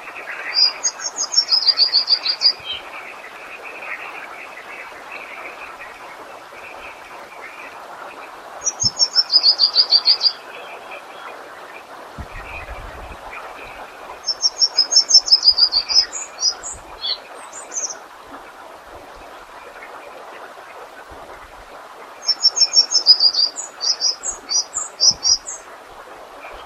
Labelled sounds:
Semicollared Flycatcher (Ficedula semitorquata)